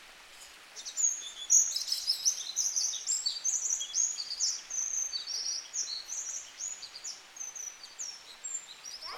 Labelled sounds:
Plumbeous Water Redstart (Phoenicurus fuliginosus)
- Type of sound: song
- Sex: male
- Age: adult
- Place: Tangjiahe NR, Guangyuan, Sichuan, China
- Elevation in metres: 1400
- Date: 2020-11-07 07:17